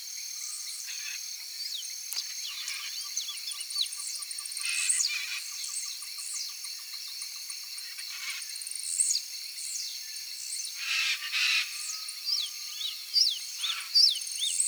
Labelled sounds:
Blue-black Grassquit (Volatinia jacarina)